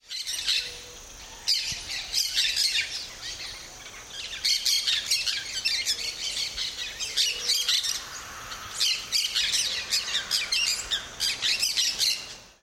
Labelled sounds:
Orange-chinned Parakeet (Brotogeris jugularis)
- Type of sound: call
- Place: Altamira Edo Barinas, Venezuela
- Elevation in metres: 750
- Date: 2010-02-01 00:00